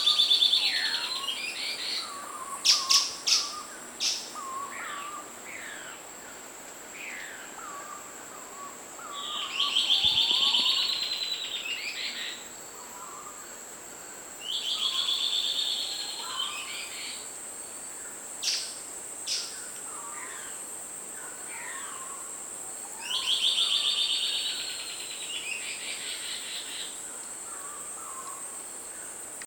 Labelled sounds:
Bicolored Antbird (Gymnopithys bicolor)
- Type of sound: song